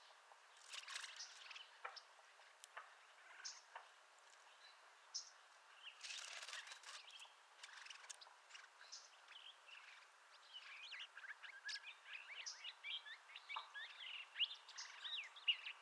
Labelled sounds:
Curve-billed Thrasher (Toxostoma curvirostre)
- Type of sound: song